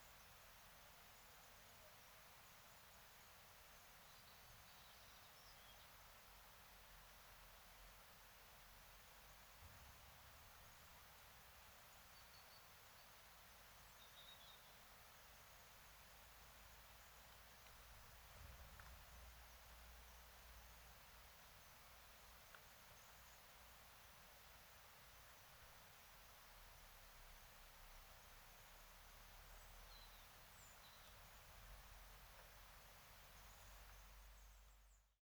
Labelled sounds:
White-rumped Swift (Apus caffer)
- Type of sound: begging call